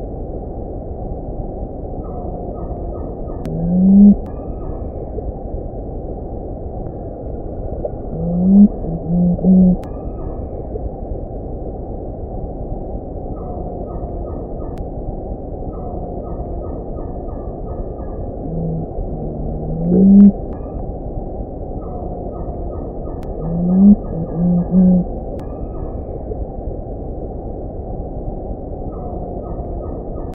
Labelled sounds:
Crestless Curassow (Mitu tomentosum)
- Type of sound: song
- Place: Junglaven Lodge, Amazonas, Venezuela
- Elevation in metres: 120
- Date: 2009-03-10
- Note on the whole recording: heavily filtered to reduce insects